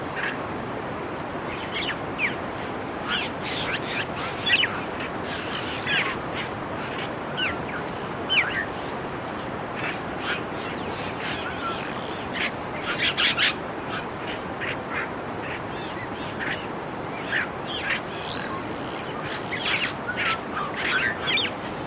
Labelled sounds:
Red-rumped Cacique (Cacicus haemorrhous)
- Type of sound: call